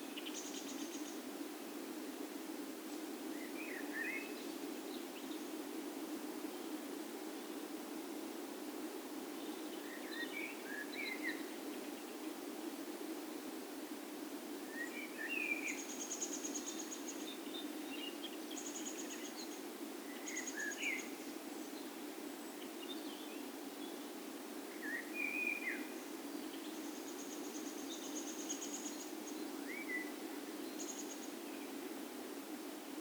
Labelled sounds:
Song Thrush (Turdus philomelos)